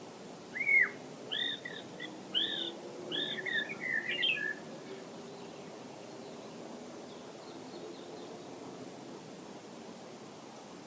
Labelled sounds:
Song Thrush (Turdus philomelos)
- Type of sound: song